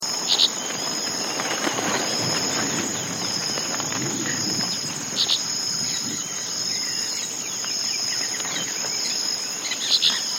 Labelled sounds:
Brown-chested Martin (Progne tapera)
- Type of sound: call
- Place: Bolivia Near Trinidad, along the road to Santa Cruz, Beni, Bolivia
- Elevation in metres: 125
- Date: 1997-02-19